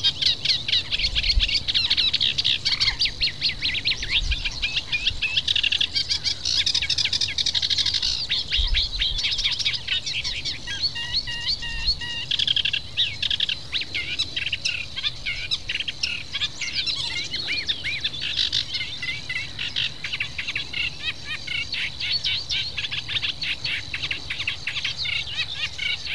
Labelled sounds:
Eurasian Reed Warbler (Acrocephalus scirpaceus)
- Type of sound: song